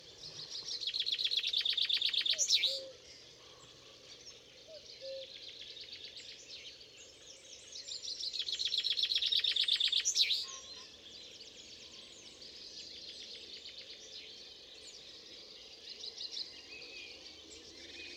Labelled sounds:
Common Chaffinch (Fringilla coelebs)
- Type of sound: song
- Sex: male
- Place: Wicken Fen, Cambridgeshire, England, United Kingdom
- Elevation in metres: 0
- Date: 2020-05-20 05:28